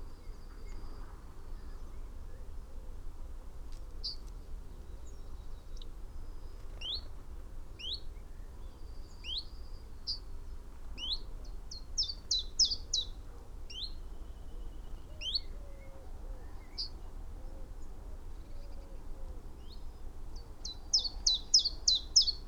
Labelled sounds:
Common Chiffchaff (Phylloscopus collybita)